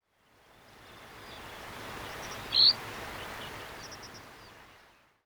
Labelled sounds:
Broad-billed Sandpiper (Calidris falcinellus)
- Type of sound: call
- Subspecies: sibirica
- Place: Jiuduansha Wetland National Nature Reserve, Shanghai, China
- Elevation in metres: 0
- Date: 2023-09-08 15:17